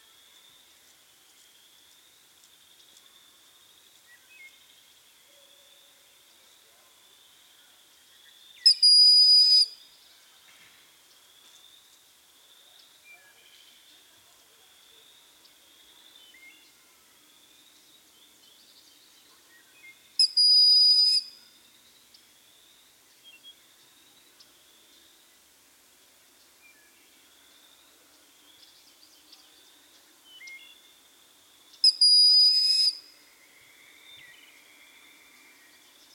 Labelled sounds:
Broad-winged Hawk (Buteo platypterus)
- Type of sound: call